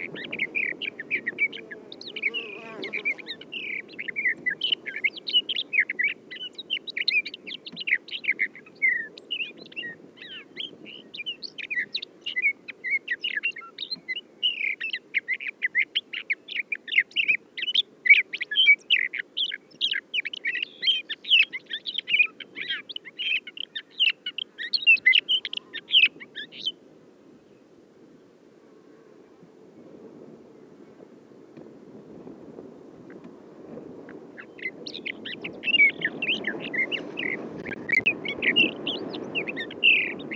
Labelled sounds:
Sage Thrasher (Oreoscoptes montanus)
- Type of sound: song